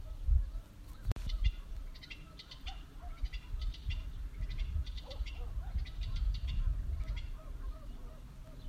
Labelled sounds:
Rock Partridge (Alectoris graeca)
- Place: Kučine, Općina Solin, Splitsko-dalmatinska županija, Croatia
- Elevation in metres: 300
- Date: 2021-07-04 07:30
- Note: Rocky alpine slopes, scrub and low bushes. Cloudy weather. Dogs barking in the distance